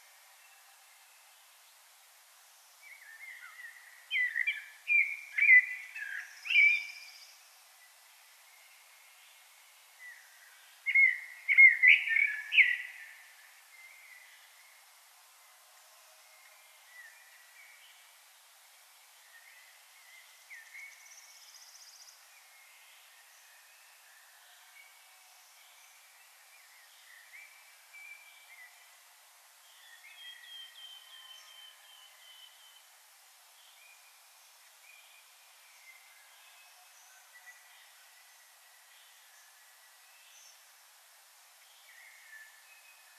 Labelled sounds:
Common Blackbird (Turdus merula)
- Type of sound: song